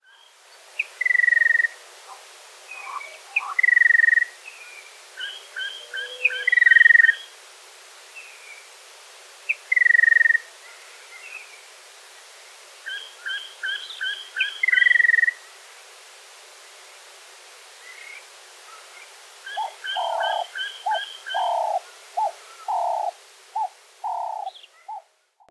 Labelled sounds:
Brubru (Nilaus afer)
- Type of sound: call
- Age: adult
- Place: JB Marks Local Municipality (near Buffelsvallei), Southern DC, North West, South Africa
- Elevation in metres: 1400
- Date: 2021-09-01 08:00